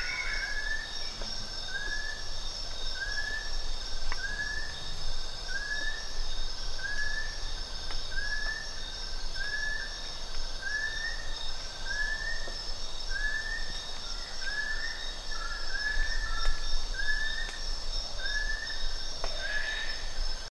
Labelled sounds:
Rufous-collared Kingfisher (Actenoides concretus)
- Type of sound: song